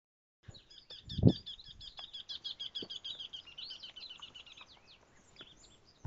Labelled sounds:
Silvery-throated Spinetail (Synallaxis subpudica)
- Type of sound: song
- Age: adult
- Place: Bogotá, Bogotá, Colombia
- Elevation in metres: 3100
- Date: 2020-07-18 06:30